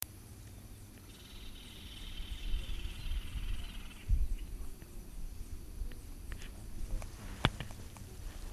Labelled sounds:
White-throated Crake (Laterallus albigularis)
- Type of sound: call
- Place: Laguna de Pedro Palo, Cundinamarca, Colombia
- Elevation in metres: 1800
- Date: 2009-10-13 14:00